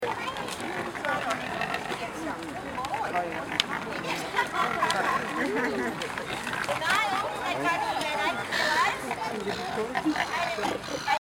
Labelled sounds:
Australian Pelican (Pelecanus conspicillatus)
- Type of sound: call
- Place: Phillip Island, Victoria, Australia
- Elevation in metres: 0
- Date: 2013-01-23 12:00
- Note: A large group of birds being fed fish on the beach